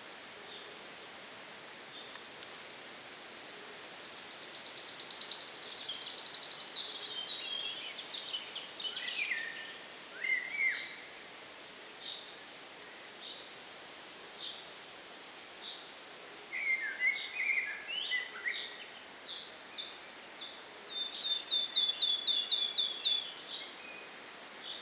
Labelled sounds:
Wood Warbler (Phylloscopus sibilatrix)
- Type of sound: song